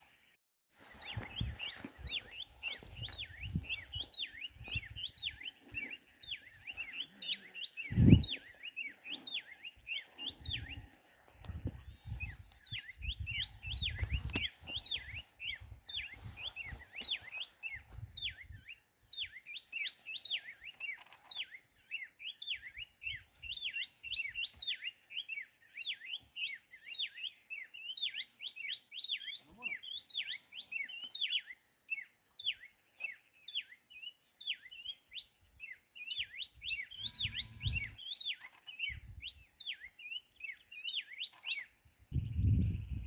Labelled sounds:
Karamoja Apalis (Apalis karamojae)
- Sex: female, male
- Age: adult
- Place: Grumeti Reserve, Tanzania
- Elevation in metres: 1300
- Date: 2021-05-13 09:30